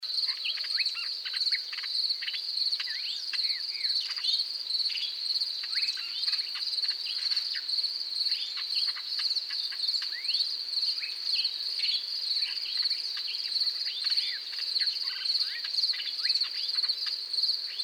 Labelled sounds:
Hooded Oriole (Icterus cucullatus)
- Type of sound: dawn song
- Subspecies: nelsoni
- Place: Portal, Arizona, United States
- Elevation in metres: 1400
- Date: 2014-07-07 04:34
- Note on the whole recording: No 2, singing very softly, with No 1 singing loudly off to the side; much vocal appropriation